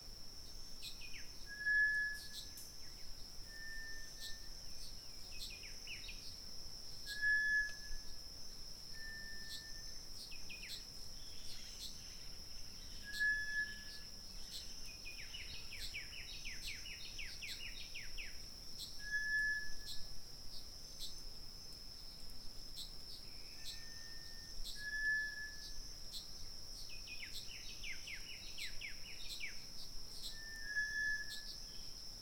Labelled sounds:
Cinereous Tinamou (Crypturellus cinereus)
- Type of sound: song